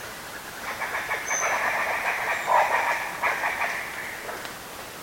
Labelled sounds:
Livingstone's Turaco (Tauraco livingstonii)
- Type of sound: call
- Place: Suni camp, Chita Forest, southern Udzungwa Scarp, Tanzania
- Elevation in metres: 1502
- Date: 2019-07-20 07:17